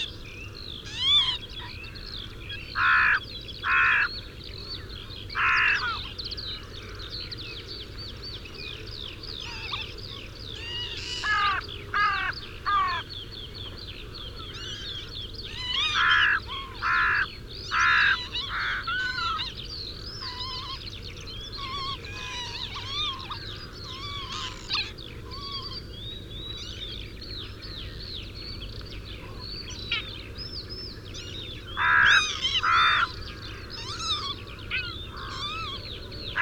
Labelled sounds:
Northern Lapwing (Vanellus vanellus)